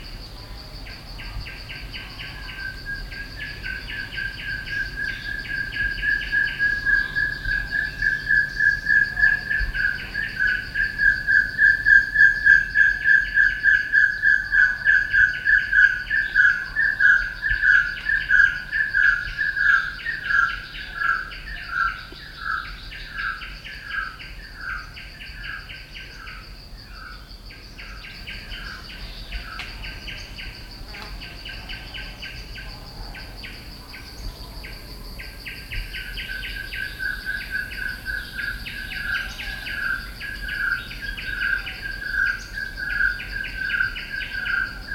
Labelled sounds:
Green-legged Partridge (Tropicoperdix chloropus)
- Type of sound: call
- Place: Boeng Char, Sambour, Kratié Province, Cambodia
- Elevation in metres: 60
- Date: 2018-05-16 07:00